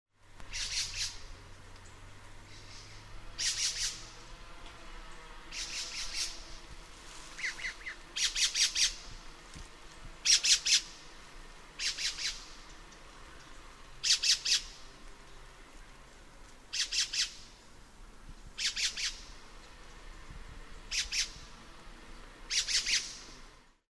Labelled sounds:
Black-throated Jay (Cyanolyca pumilo)
- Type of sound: call
- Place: Unión Reforma, San Marcos, Guatemala
- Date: 2024-02-13 16:00